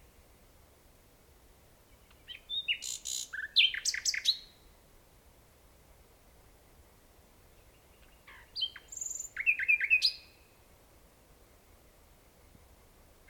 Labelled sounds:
Common Nightingale (Luscinia megarhynchos)
- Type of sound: song